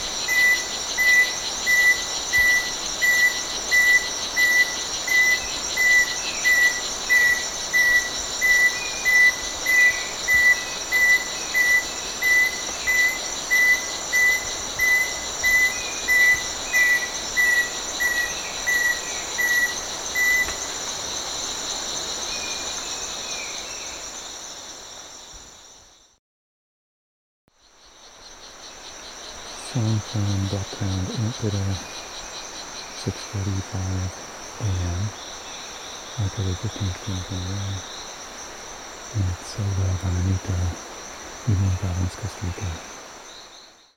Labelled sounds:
Black-crowned Antpitta (Pittasoma michleri)
- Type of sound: song